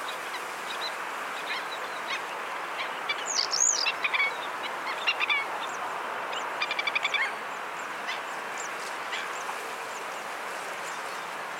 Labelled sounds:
Western Yellow Wagtail (Motacilla flava)
- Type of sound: song